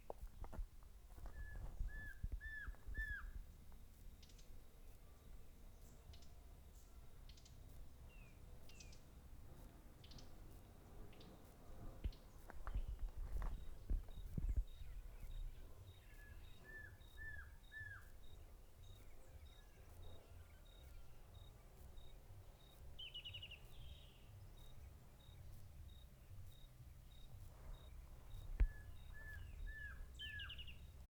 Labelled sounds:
Masked Trogon (Trogon personatus)